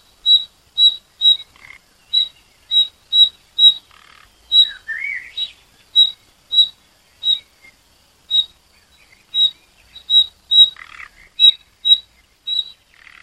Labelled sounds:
Common Nightingale (Luscinia megarhynchos)
- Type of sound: call